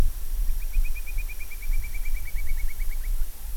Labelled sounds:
Campo Flicker (Colaptes campestris)
- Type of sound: call
- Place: Parque Nacional Serra da Canastra, São Roque de Minas, MG, Brazil
- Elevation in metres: 1100
- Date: 2016-11-21 05:00